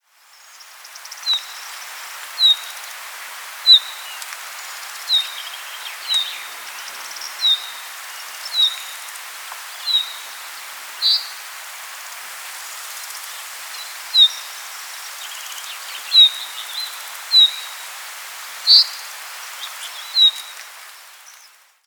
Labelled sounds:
Common Chaffinch (Fringilla coelebs)
- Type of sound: call
- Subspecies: coelebs
- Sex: male
- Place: Monfragüe, Caceres, Extremadura, Spain
- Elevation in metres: 260
- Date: 2011-05-06 11:00